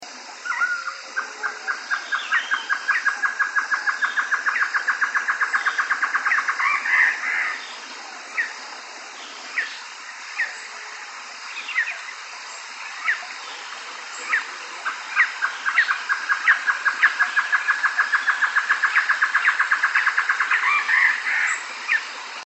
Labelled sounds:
Great Antshrike (Taraba major)
- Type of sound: song
- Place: Fazenda Marruá, Barra do Ouro, Tocantins, Brazil
- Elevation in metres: 220
- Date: 2009-05-23 08:00